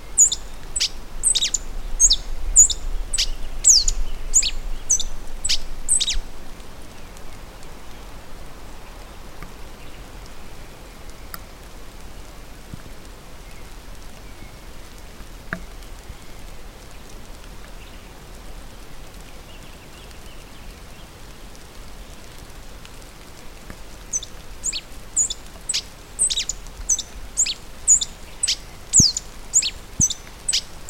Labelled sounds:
Grey-throated Warbling Finch (Microspingus cabanisi)
- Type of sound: song